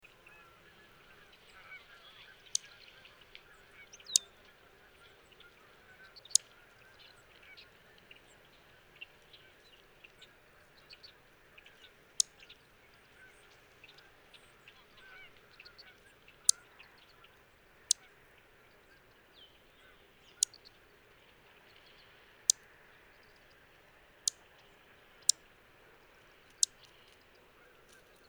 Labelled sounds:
Savannah Sparrow (Passerculus sandwichensis)
- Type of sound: call
- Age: adult
- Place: Prairie Green, Kane County, Illinois, United States
- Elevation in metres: 220
- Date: 2020-10-19 08:37